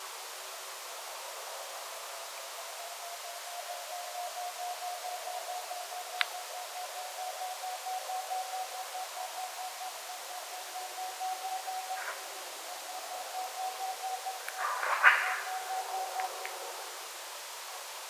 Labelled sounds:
Boreal Owl (Aegolius funereus)
- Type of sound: song
- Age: adult
- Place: Straumsbukta SNI, Norway
- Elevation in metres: 10
- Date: 2023-01-24 00:30
- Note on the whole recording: Snowy weather, -3C and wind. Unusual night time call of Eurasian magpie